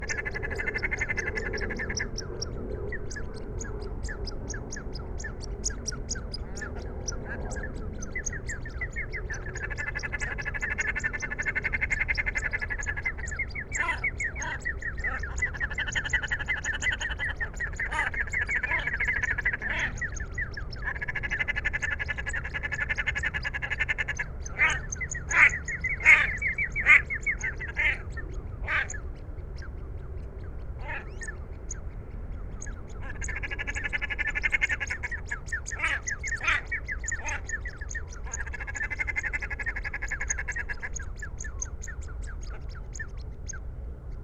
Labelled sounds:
Common Shelduck (Tadorna tadorna)
- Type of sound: call, song
- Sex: female, male
- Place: Hyères, Var, Provence-Alpes-Côte d'Azur, France
- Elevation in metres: 0
- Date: 2018-04-29 11:00